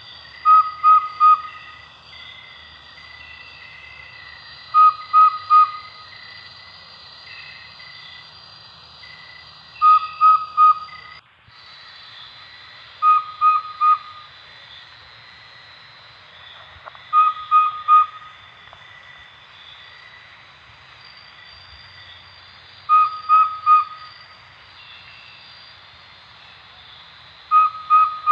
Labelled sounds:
East Brazilian Pygmy Owl (Glaucidium minutissimum)
- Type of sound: song